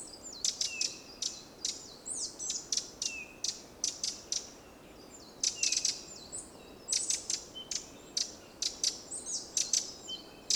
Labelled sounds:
Eurasian Wren (Troglodytes troglodytes)
- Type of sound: call